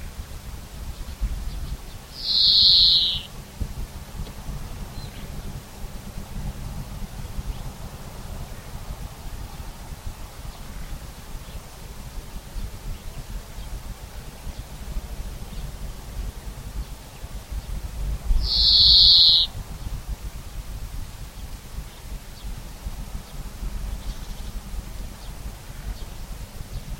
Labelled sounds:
European Greenfinch (Chloris chloris)
- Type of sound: call